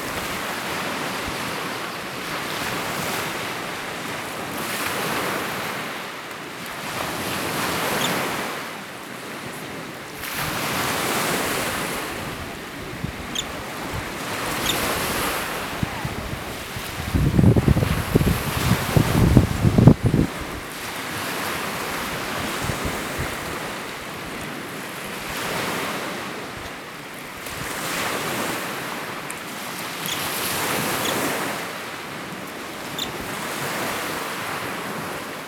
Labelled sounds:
New Zealand Plover (Charadrius obscurus)
- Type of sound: alarm call